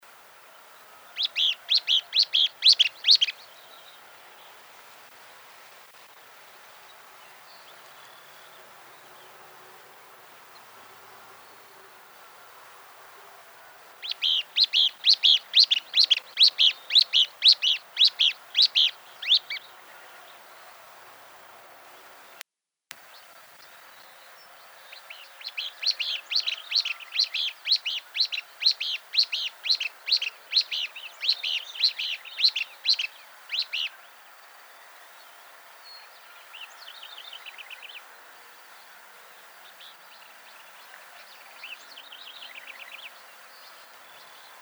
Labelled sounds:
Pale-breasted Spinetail (Synallaxis albescens)
- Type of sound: song
- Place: Itirapina, SP, Brazil
- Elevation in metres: 750
- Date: 1998-10-20 06:00
- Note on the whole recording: in low bush in open cerrado- natural and after playback